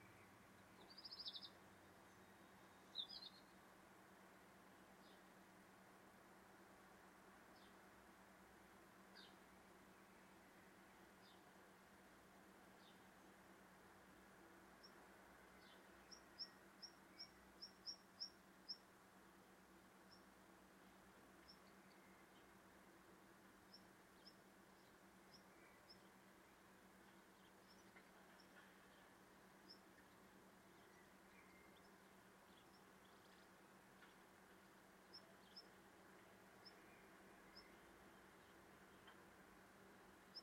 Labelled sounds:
Black Redstart (Phoenicurus ochruros)
- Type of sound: call, song
- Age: adult
- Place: Berlin-Kreuzberg, Germany
- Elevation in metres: 40
- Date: 2023-06-12 09:30
- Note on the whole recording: A little bit of song at the beginning and many calls following by a Black redstart (Phoenicurus ochrurus). Urban enviroment with maple, poplar, basswood and plane trees, and also some bushes and lawns. WS-853; Gain: 0 dB; NR: Yes (-12 dB); HPF: No; LPF: No. Weather: Cloudless sky, light wind ne, 22° C